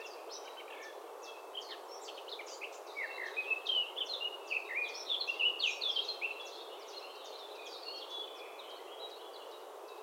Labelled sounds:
Eurasian Blackcap (Sylvia atricapilla)
- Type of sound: song